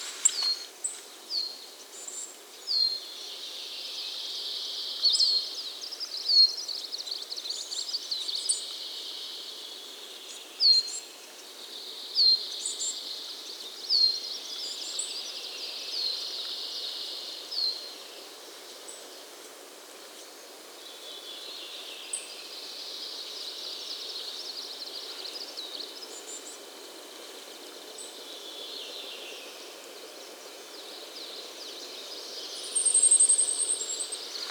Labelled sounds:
Yellow-browed Bunting (Emberiza chrysophrys)
- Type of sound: call, flight call
- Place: Slyudyansky District, Irkutskaya oblast, Russian Federation
- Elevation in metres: 500
- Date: 2019-06-27 05:00